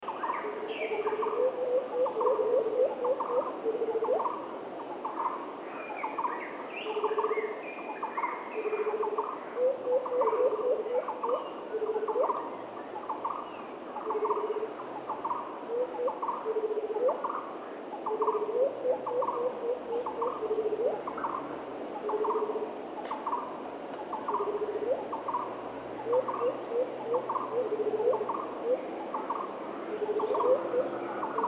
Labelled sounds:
Black Laughingthrush (Melanocichla lugubris)
- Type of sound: call
- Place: Base of Old road to Fraser's Hill. The Gap, Pahang, Malaysia
- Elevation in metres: 900
- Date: 2016-08-29 15:14